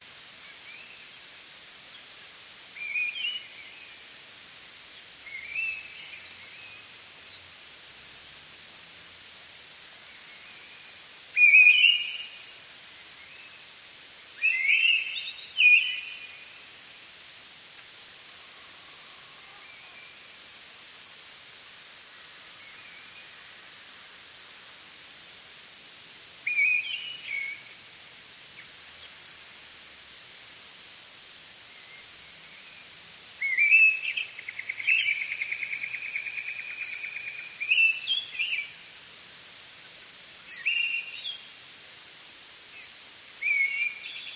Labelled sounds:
Bassian Thrush (Zoothera lunulata)
- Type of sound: call, song
- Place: Royal National Park, New South Wales, Australia
- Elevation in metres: 30
- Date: 2018-04-04 06:30
- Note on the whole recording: Two birds at dawn. One close to the recorder with the other some distance away